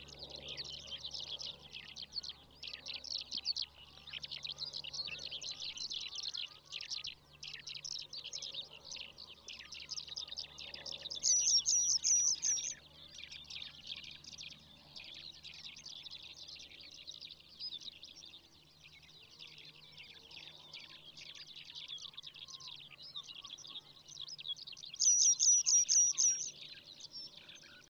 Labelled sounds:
Pallas's Reed Bunting (Emberiza pallasi)
- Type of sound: song